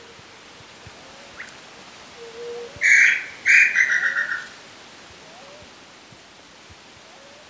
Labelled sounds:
Tataupa Tinamou (Crypturellus tataupa)
- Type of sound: song
- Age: adult
- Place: Jaen, Jaén, Cajamarca, Peru
- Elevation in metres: 850
- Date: 2013-07-31 17:00